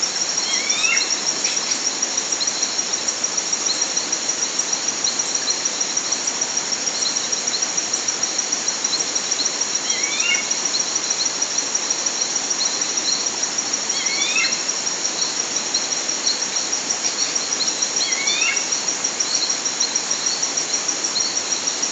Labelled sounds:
Spectacled Thrush (Turdus nudigenis)
- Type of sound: call